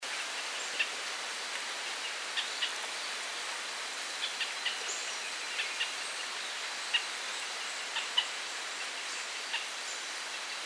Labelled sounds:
Pinto's Spinetail (Synallaxis infuscata)
- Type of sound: song
- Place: Rio Formoso, Pernambuco, Brazil
- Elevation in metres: 70
- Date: 2013-01-09 14:00
- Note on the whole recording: Response to playback from a bird at edge of small forest patch amid sugarcane fields. Perched about 1-4m up in vine tangles along edge